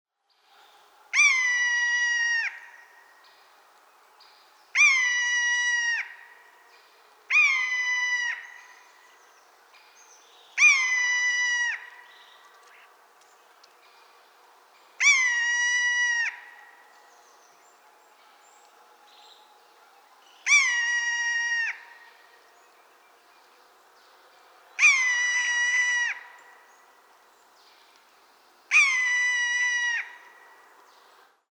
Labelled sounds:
Common Buzzard (Buteo buteo)
- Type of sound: alarm call, begging call, call
- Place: Leoncin, Poland
- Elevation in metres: 70
- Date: 2020-03-05 10:00